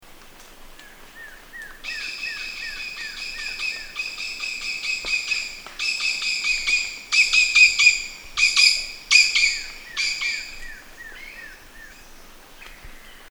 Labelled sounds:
Blue-bellied Parrot (Triclaria malachitacea)
- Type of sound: canto de voo
- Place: Trilha dos Tucanos, Tapirai, São Paulo, Brazil
- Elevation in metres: 730
- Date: 2016-05-16 08:00
- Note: remarks:CONFIRMAR; habitat:Mata Atlântica; recorder:Sony PCM-M10; microphone:Sennheiser ME-066; volume setting:6.; weather:Nublado